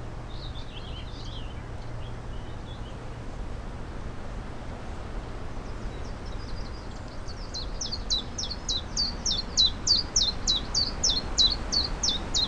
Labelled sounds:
Common Chiffchaff (Phylloscopus collybita)